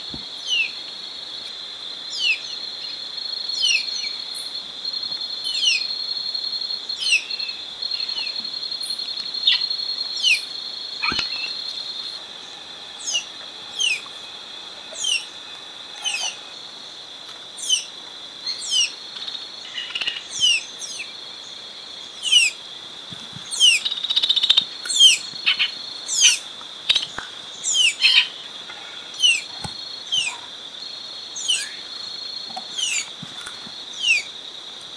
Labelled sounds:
Variable Oriole (Icterus pyrrhopterus)
- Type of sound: call
- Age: juvenile
- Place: Nerópolis, Goiás-Fundação Paulo de Tarso, Brazil
- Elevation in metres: 850
- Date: 2020-06-01 8:57